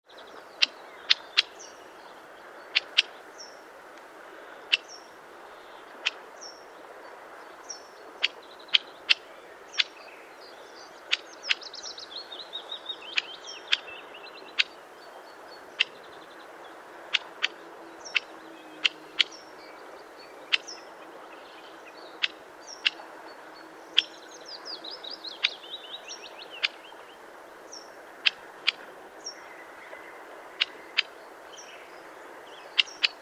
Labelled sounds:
Bluethroat (Luscinia svecica)
- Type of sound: alarm call
- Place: Lusperbryggan, Porjus, Lappland, Sweden
- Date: 2010-06-24 06:56
- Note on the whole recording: female alarm